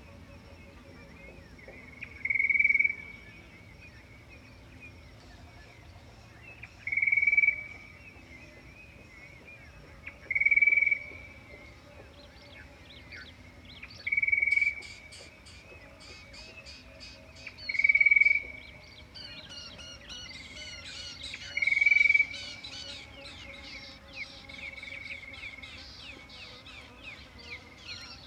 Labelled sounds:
Brubru (Nilaus afer)
- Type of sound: song